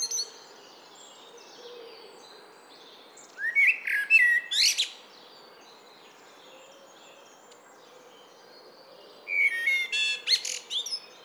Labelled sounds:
Common Blackbird (Turdus merula)
- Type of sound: song